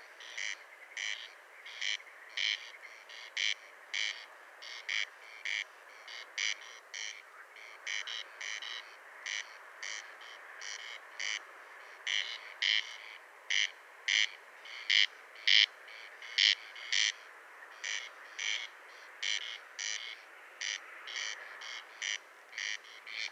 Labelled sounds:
Corn Crake (Crex crex)
- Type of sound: song